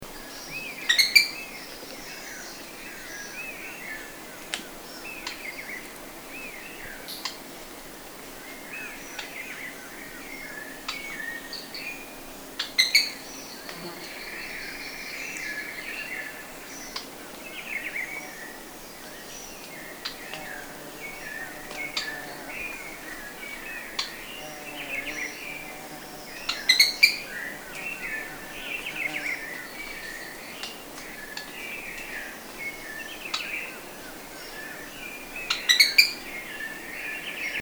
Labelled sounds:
Buff-breasted Tody-Tyrant (Hemitriccus mirandae)
- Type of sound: canto
- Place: Parque das Trilhas, Guaramiranga-CE, Ceará, Brazil
- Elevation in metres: 880
- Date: 2016-02-25 09:45
- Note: habitat:Mata Úmida; recorder:Sony PCM-M10; microphone:Sennheiser ME-066; volume setting:6.; weather:Nublado